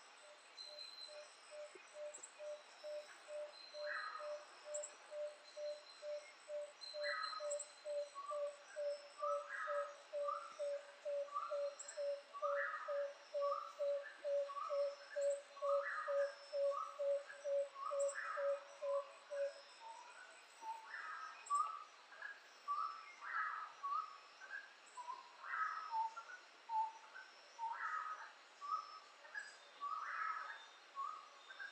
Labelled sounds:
Tawny-bellied Screech Owl (Megascops watsonii)
- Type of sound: song